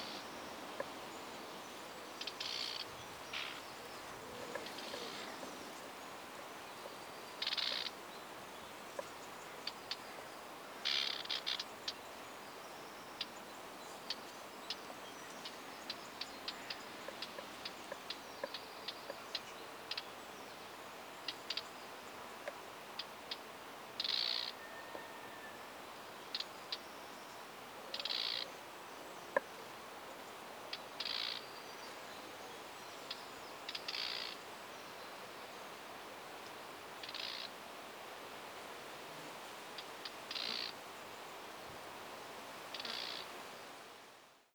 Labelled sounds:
Eurasian Reed Warbler (Acrocephalus scirpaceus)